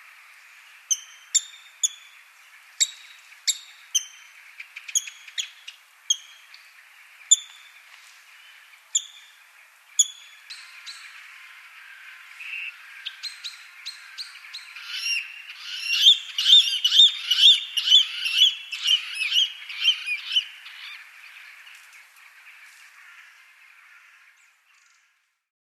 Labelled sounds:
Water Rail (Rallus aquaticus)
- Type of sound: call